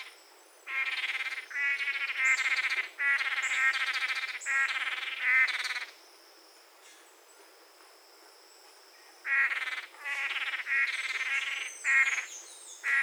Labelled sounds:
Blue-backed Manakin (Chiroxiphia pareola)